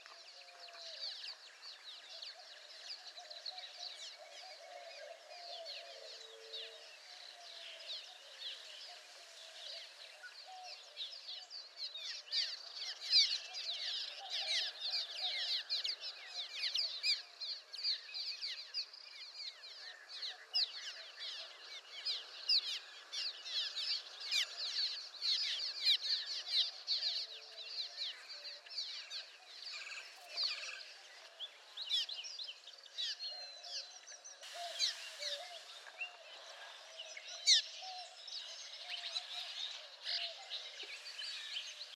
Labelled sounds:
American Cliff Swallow (Petrochelidon pyrrhonota)
- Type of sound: call